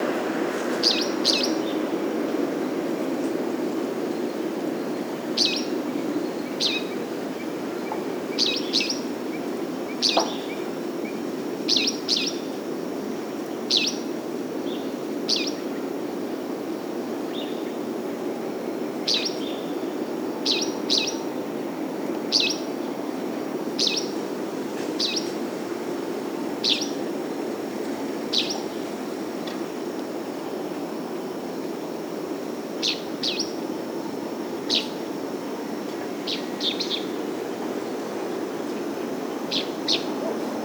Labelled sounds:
Black Bulbul (Hypsipetes leucocephalus)
- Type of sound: song
- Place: Longteng Bridge, Sanyi Township, Miaoli County, Taiwan
- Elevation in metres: 280
- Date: 2018-03-22 17:00